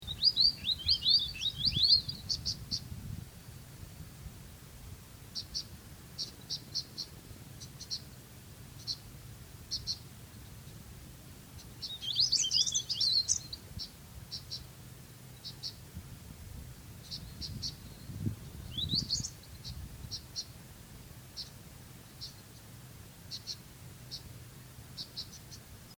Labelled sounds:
Weebill (Smicrornis brevirostris)
- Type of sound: call
- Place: Juna Downs, Western Australia, Australia
- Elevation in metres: 800
- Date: 2012-09-27 07:53
- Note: Unedited call